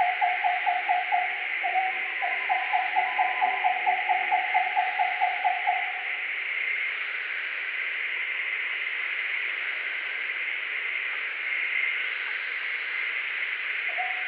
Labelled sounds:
Mountain Barbet (Psilopogon monticola)
- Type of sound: song